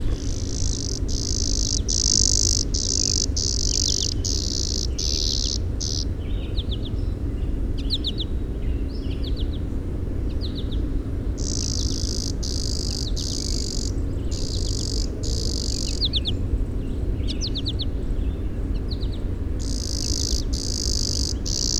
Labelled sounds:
Clay-colored Sparrow (Spizella pallida)
- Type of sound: song
- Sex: male
- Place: Mont Royal Cemetery, Montréal, Québec, Canada
- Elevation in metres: 160
- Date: 2023-07-12 07:00
- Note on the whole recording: This long recording is nice in that it switched song types at around 50 seconds in from a multi-buzz to a slightly different type of buzz given mostly as a 2 part (occasionally given as 3 part). A single individual at this location, a continuing rare bird slightly out of range that I've recorded and posted on xeno-canto before (those recordings were from June 27, 2023). I'm not sure how to add more species to the background species for this but there are a couple other species that can be heard behind it, mostly it's American Goldfinch though. The sparrow is the loudest sound (the various buzzes)